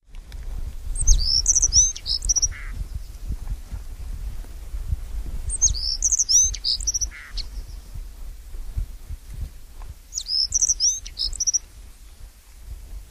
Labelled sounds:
Kozlov's Accentor (Prunella koslowi)
- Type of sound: song
- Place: Gobi Gurvansaikhan National Park, Khankhongor, Umnugovi, Mongolia
- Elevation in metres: 2300
- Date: 2013-05-10 08:30